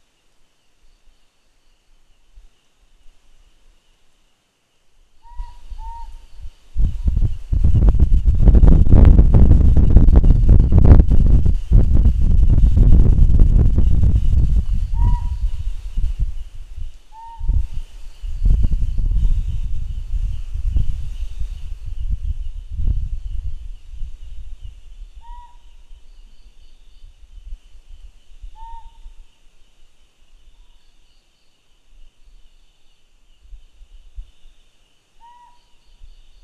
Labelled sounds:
Rinjani Scops Owl (Otus jolandae)
- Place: Senggigi Lombok, Indonesia
- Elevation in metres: 25
- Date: 2012-08-16 20:15